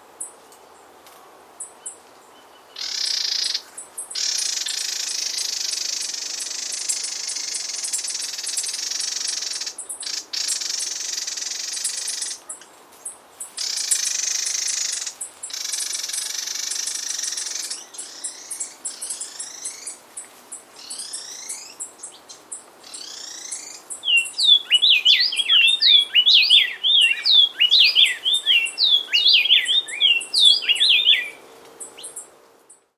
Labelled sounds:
Spot-breasted Wren (Pheugopedius maculipectus)